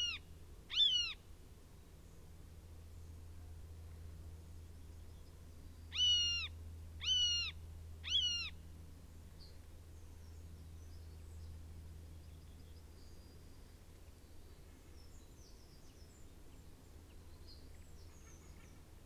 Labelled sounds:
Common Buzzard (Buteo buteo)
- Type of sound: call